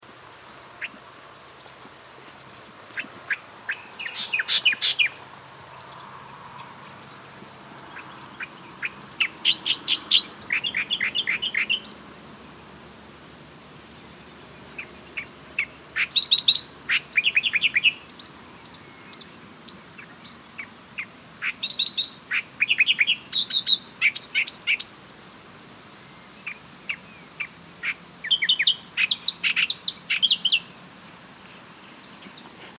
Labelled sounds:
Australian Reed Warbler (Acrocephalus australis)
- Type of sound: song
- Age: adult
- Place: Prospect Vale, Meander Valley Council, Tasmania, Australia
- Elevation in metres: 140
- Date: 2019-10-28 02:00
- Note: Different individual from XC504652